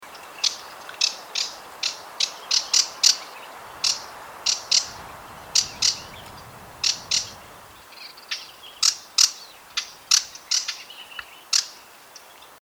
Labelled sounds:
Masked Shrike (Lanius nubicus)
- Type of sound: call
- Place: Afar plains, Afar, Ethiopia
- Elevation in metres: 900
- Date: 2015-12-09